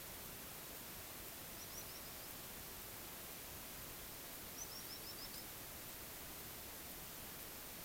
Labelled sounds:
Common Sandpiper (Actitis hypoleucos)
- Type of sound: nocturnal flight call
- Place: EIN Alta Garrotxa - Coll de Malrem, Spain
- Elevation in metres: 1100
- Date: 2020-09-02 04:07